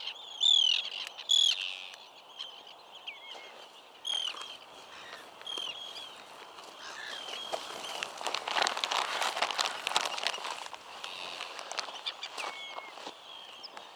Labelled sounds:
Arctic Tern (Sterna paradisaea)